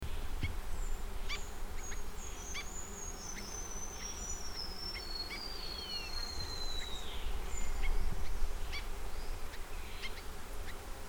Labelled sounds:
Blue-naped Chlorophonia (Chlorophonia cyanea)
- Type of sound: song
- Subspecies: cyanea
- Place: Forestal Belga (Cruce Caballero), San Pedro, Misiones, Argentina
- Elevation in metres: 420
- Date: 2019-10-17 10:00
- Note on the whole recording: BLL531-04 "AVES ARGENTINAS/AOP Inventario Fauna"